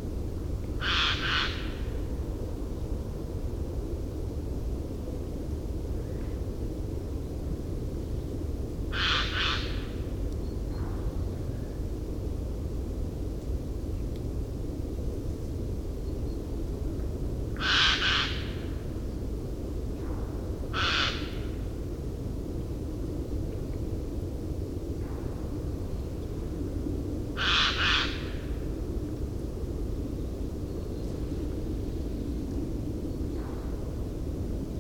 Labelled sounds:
Eurasian Jay (Garrulus glandarius)